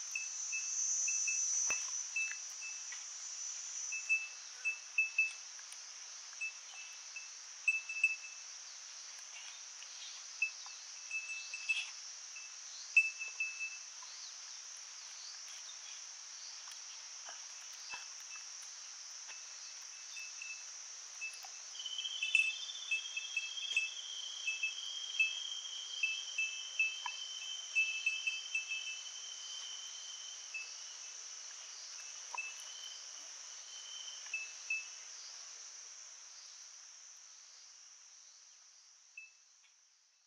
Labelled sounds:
Black-tailed Crake (Zapornia bicolor)
- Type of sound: song